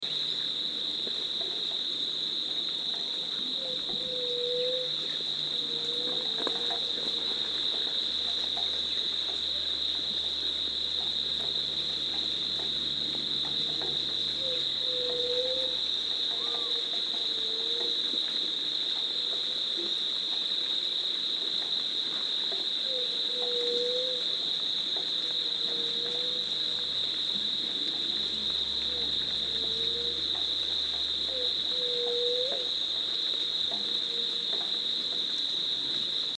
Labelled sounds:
White-tipped Dove (Leptotila verreauxi)
- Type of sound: call
- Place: Near Tarapoto, San Martin, Peru
- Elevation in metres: 320
- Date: 2013-09-19 07:06